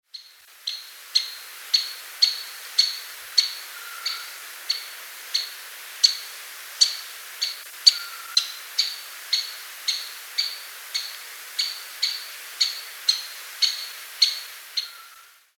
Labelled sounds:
Crimson-breasted Woodpecker (Dryobates cathpharius)
- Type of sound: ? call
- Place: Bhutan